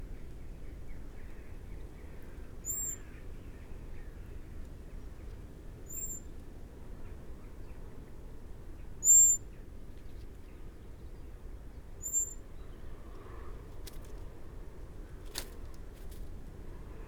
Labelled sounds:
Common Blackbird (Turdus merula)
- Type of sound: call
- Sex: male
- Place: Ryedale District (near Helperthorpe), North Yorkshire, England, United Kingdom
- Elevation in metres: 80
- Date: 2016-01-24 07:55
- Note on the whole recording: Blackbird call ... not filtered ... parabolic ... male ... high pitched call